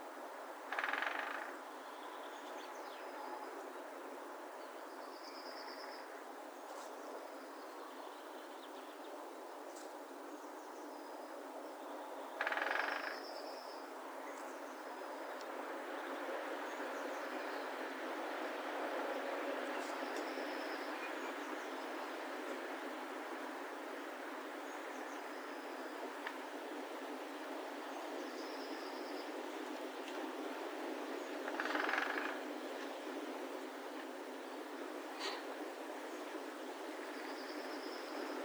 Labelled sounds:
Lesser Spotted Woodpecker (Dryobates minor)
- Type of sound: drumming